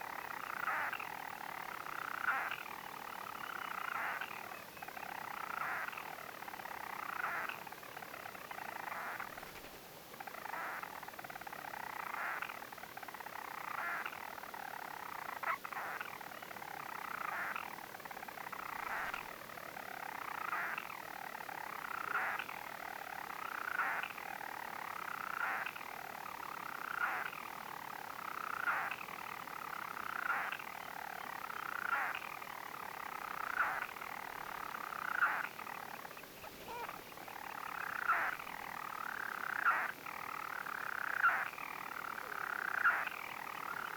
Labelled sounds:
European Storm Petrel (Hydrobates pelagicus)
- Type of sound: call